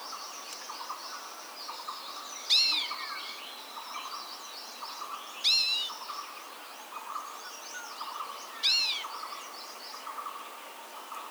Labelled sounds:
Vietnamese Greenfinch (Chloris monguilloti)
- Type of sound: call